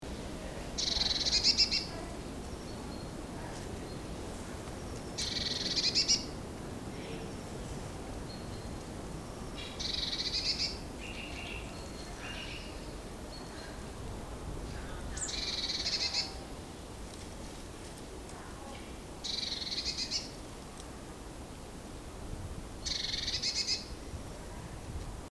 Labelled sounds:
Great Tit (Parus major)
- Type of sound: call
- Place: Panneland, Vogelenzang, Noord-Holland, Netherlands
- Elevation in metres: 0
- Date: 2009-03-16